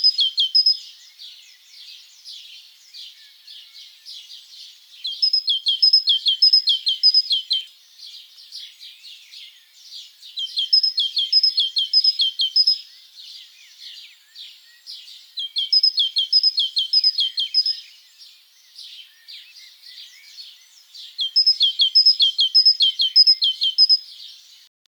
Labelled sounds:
Great Tit (Parus major)
- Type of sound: song